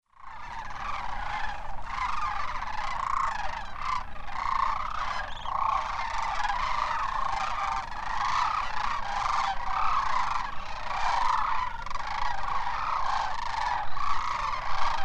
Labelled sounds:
Sandhill Crane (Antigone canadensis)
- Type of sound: call, flight call
- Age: adult, juvenile
- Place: Lake Cochise/Twin Lakes Golf Course, Willcox, Cochise County, Arizona, United States
- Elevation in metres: 1300
- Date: 2020-11-28 17:25
- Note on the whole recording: Calls from hundreds of cranes, many calling in flight as they arrived at the site. Recorded with iPhone 8 + Movo MA-200